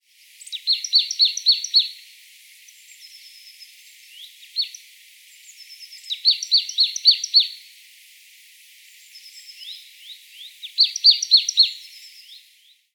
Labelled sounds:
Marsh Tit (Poecile palustris)
- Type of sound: song
- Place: Riesewohld, Dithmarschen, Schleswig-Holstein, Germany
- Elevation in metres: 15
- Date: 2011-02-24